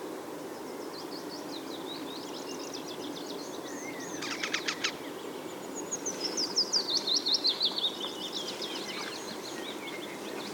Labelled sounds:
Ring Ouzel (Turdus torquatus)
- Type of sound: call